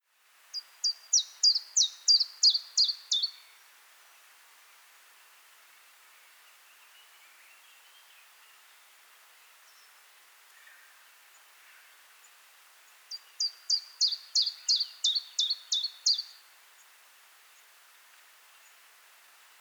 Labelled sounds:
Common Chiffchaff (Phylloscopus collybita)
- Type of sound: song
- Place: Souel, Tarn, Occitanie, France
- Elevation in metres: 220
- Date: 2017-03-26 18:15